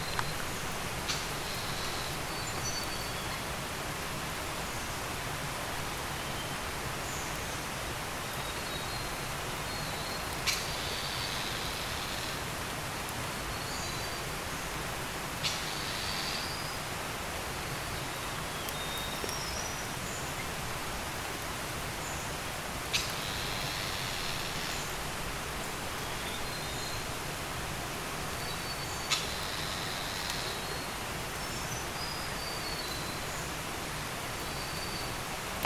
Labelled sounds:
Whitehead's Broadbill (Calyptomena whiteheadi)
- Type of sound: call
- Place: Mt Kinabalu Sabah, Malaysia
- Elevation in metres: 1750
- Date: 2015-10-17 06:30